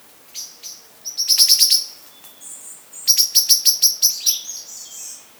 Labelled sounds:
Common Blackbird (Turdus merula)
- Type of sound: alarm call
- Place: Ville-d'Avray, Hauts-de-Seine, Île-de-France, France
- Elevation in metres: 130
- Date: 2020-04-27 06:00